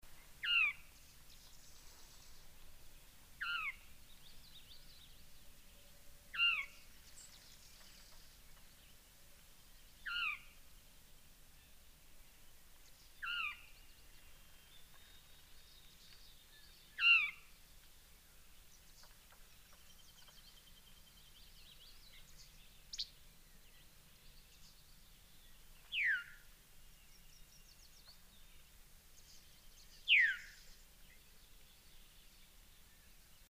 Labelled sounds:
Veery (Catharus fuscescens)
- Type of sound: call
- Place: Lavell Township (near Zim), St. Louis County, Minnesota, United States
- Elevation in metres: 400
- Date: 2021-06-19 05:30